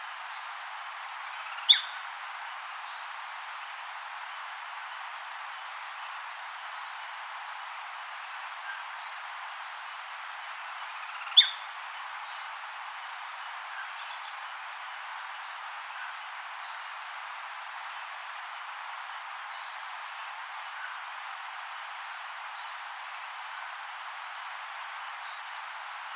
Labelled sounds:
Greyish Mourner (Rhytipterna simplex)
- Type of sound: song
- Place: Green Trail, Reserva Ecológica de Guapiaçu, RJ, Brazil
- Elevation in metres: 300
- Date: 2015-08-20 13:30